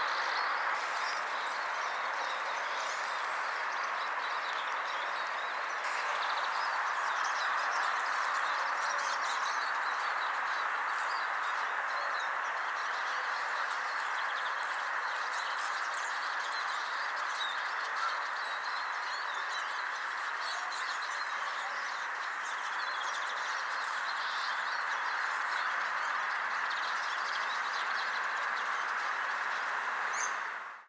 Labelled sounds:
Eurasian Siskin (Spinus spinus)
- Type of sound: call